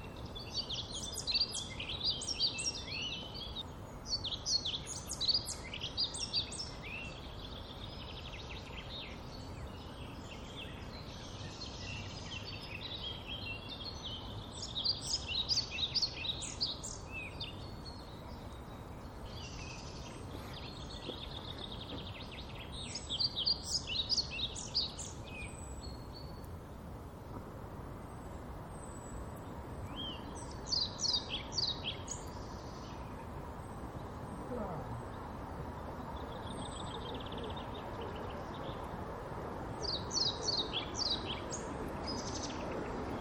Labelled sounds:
European Pied Flycatcher (Ficedula hypoleuca)
- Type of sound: song